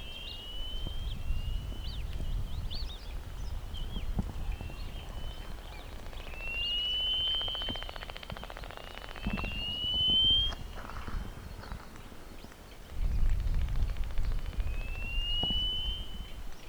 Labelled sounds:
Eastern Clapper Lark (Mirafra fasciolata)
- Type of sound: call